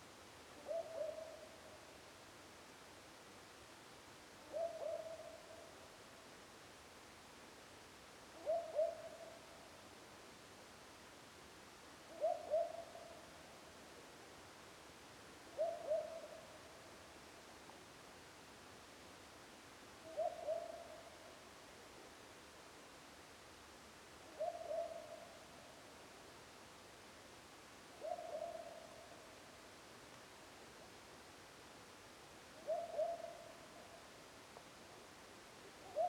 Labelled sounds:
Barking Owl (Ninox connivens)
- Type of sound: song